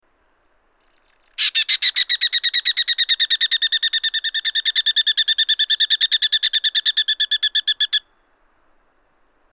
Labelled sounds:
Paramillo Tapaculo (Scytalopus canus)
- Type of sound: song
- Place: RNA El Colibrí del Sol, Páramo de Frontino, Antioquia, Colombia
- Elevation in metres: 3450
- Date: 2011-06-20 13:30
- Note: song from a male bird in response to playback